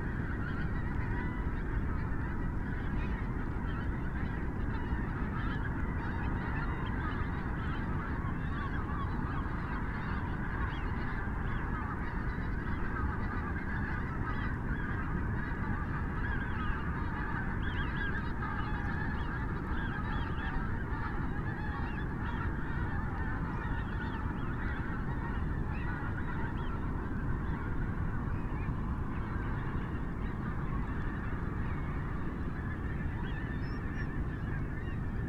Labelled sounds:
Pink-footed Goose (Anser brachyrhynchus)